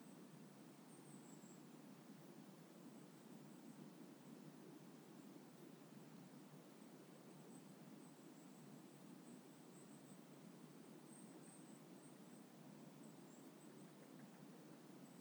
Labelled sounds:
Goldcrest (Regulus regulus)
- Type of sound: call